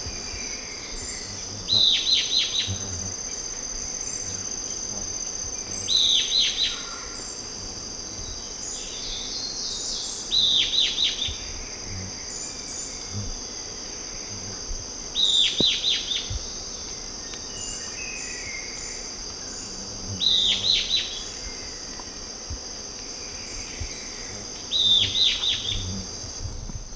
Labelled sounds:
Euler's Flycatcher (Lathrotriccus euleri)
- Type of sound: call
- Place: Noel Kempff Mercado National Park, Huanchaca Dos, Bolivia
- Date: 2002-11-09 05:47
- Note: Perch height 3 m. Distance to mike: 6 m. long series of call/songs. Habitat: Evergreen lowland forest, Gallery forest. Ref: NKM06A635